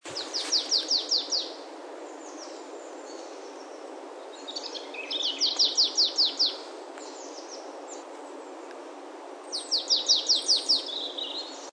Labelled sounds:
Marsh Tit (Poecile palustris)
- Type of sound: song
- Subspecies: palustris
- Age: adult
- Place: South Wood, Derbyshire, England, United Kingdom
- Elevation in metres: 100
- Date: 2021-02-04 11:00